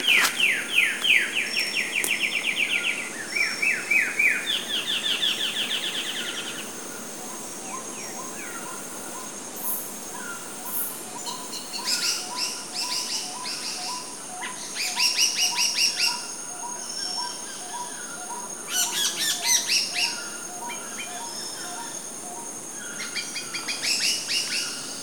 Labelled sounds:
Carmiol's Tanager (Chlorothraupis carmioli)
- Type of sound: call
- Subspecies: lutescens
- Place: Calle Maipo Trail, Cerro Azul, Panama
- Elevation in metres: 800
- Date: 2019-07-06 18:00
- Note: The Odontophorus calls are playback